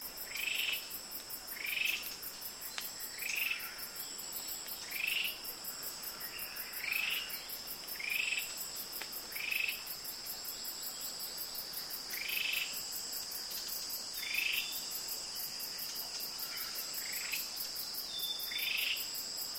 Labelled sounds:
Plain Greenbul (Eurillas curvirostris)
- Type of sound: call
- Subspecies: leonina
- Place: Parc National du Banco, Ivory Coast
- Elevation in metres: 30
- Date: 2016-11-20 11:00